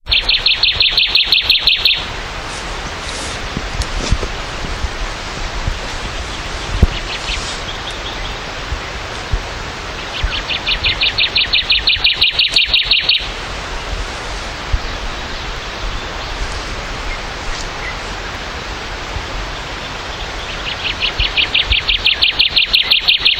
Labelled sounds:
Evergreen Forest Warbler (Bradypterus lopezi)
- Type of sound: call
- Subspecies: granti
- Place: Zomba, Zomba, Southern Region, Malawi
- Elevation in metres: 1500
- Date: 2012-02-25 09:20